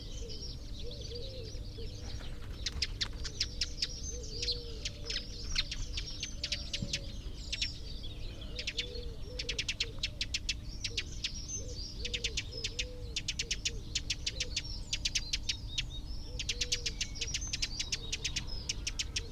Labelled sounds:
Eurasian Tree Sparrow (Passer montanus)
- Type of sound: call
- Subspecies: montanus
- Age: adult
- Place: Ryedale District, (near Helperthorpe), North Yorkshire, England, United Kingdom
- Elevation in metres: 80
- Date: 2021-03-20 07:27
- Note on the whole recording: Tree sparrow call ... xlr SASS to Zoom H5 ... unattended extended recording ... background noise